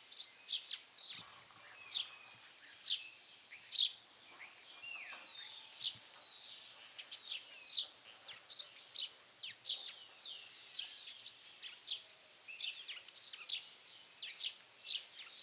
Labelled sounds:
Eurasian Tree Sparrow (Passer montanus)